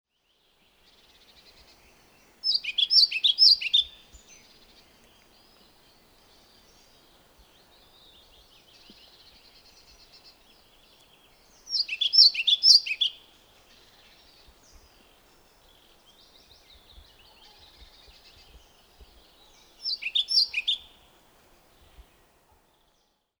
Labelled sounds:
European Pied Flycatcher (Ficedula hypoleuca)
- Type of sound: song
- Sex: male
- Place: Jyväskylä sub-region (near Jyväskylä), Jyväskylä, Central Finland, Finland
- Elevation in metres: 100
- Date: 2018-06-11 06:30